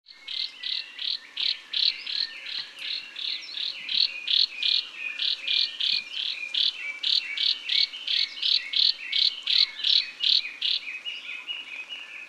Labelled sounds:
Black-necked Eremomela (Eremomela atricollis)
- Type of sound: song
- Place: Kasanka National Park, Northern Province, Zambia
- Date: 2016-09-23 06:00